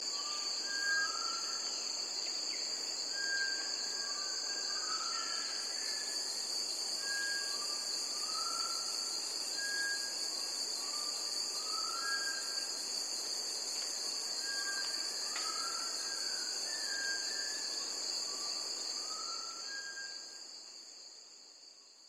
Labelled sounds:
Fire-crested Alethe (Alethe castanea)
- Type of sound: song
- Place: Mikongo, Lope, Ogooué-Ivindo, Gabon
- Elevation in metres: 420
- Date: 2022-10-26 16:30